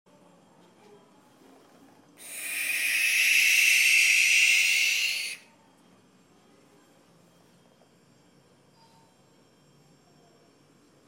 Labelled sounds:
American Barn Owl (Tyto furcata)
- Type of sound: alarm call
- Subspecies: contempta
- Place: Hoya de Loja - Área Urbana, Ecuador
- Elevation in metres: 2100
- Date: 2013-10-22 18:30
- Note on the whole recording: One chick in the nest, really angry. On the ceiling of the Veterinary Faculty - Universidad Nacional de Loja